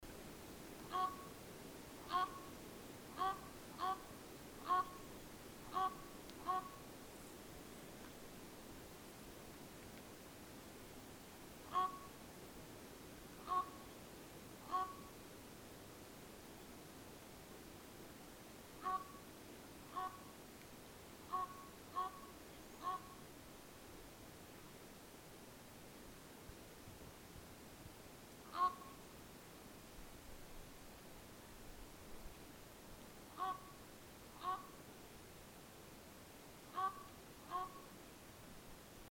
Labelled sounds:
Northern Raven (Corvus corax)
- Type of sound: call
- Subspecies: tingitanus
- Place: Comarca Centro (near Artenara), Las Palmas, Canarias, Spain
- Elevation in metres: 1300
- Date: 2015-11-07 13:30